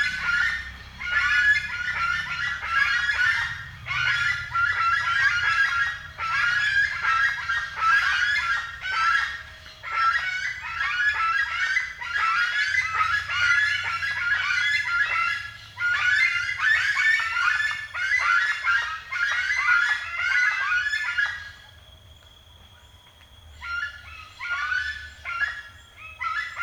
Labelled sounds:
Chestnut-winged Chachalaca (Ortalis garrula)
- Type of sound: call